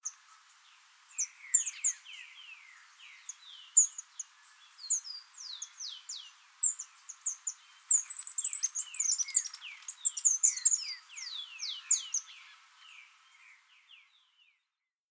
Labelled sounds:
Gilt-edged Tanager (Tangara cyanoventris)
- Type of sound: call
- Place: Parque Natural do Caraça, MG, Brazil
- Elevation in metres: 800
- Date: 2016-09-23 10:00
- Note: coming in to playback of ferruginous pygmy-owl